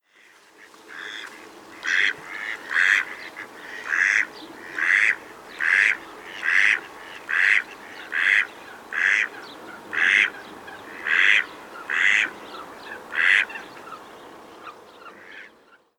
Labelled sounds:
Mallard (Anas platyrhynchos)
- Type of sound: call
- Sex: male
- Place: Peschiera del Garda, Verona, Veneto, Italy
- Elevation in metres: 70
- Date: 2013-03-13 12:00